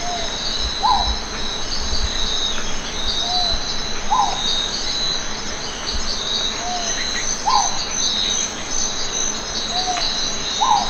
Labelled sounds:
Luzon Hawk-Owl (Ninox philippensis)
- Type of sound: song